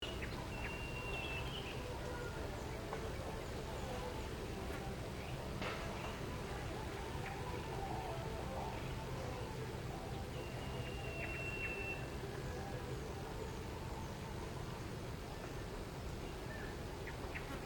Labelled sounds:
Common Iora (Aegithina tiphia)
- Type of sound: song
- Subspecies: scapularis
- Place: Sawangan, Bali, Indonesia
- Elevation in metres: 60
- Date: 2012-10-21 15:00